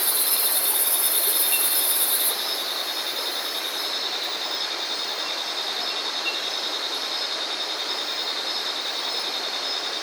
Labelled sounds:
Band-bellied Owl (Pulsatrix melanota)
- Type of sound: song